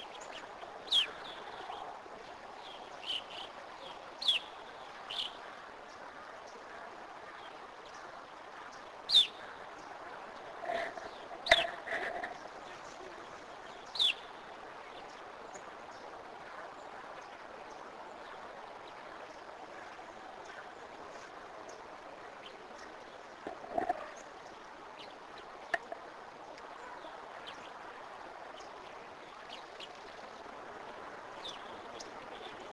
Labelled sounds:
Evening Grosbeak (Hesperiphona vespertina)
- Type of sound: call